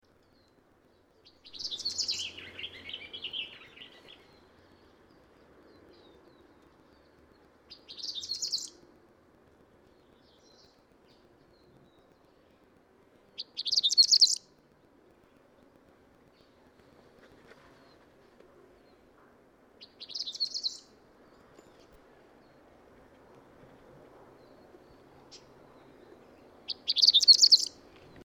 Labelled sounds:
Cinnamon-breasted Bunting (Emberiza tahapisi)
- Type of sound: song
- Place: Al Soudah Waterfall, Saudi Arabia
- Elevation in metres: 2600
- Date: 2022-08-17 09:00